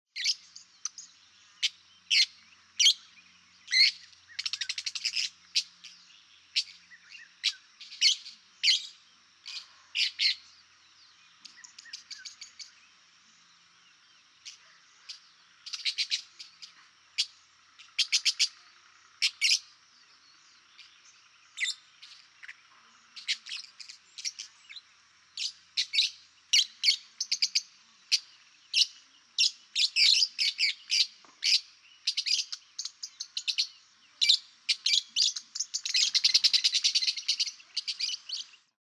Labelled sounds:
Yellow-collared Lovebird (Agapornis personatus)
- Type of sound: call
- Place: Kilimanjaro Golf and Wildlife Estate, Usa River, Arusha, Tanzania
- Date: 2019-10-28 10:30